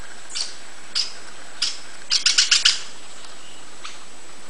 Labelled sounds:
Saffron Toucanet (Pteroglossus bailloni)
- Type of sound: flight call, song
- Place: Presidente Getúlio, Santa Catarina, Brazil
- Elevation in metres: 340
- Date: 2010-08-19 16:08